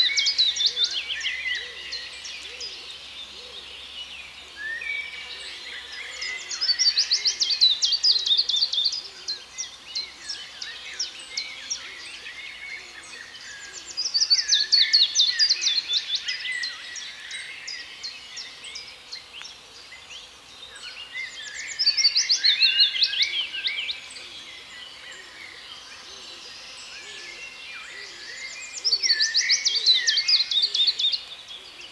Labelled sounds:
Willow Warbler (Phylloscopus trochilus)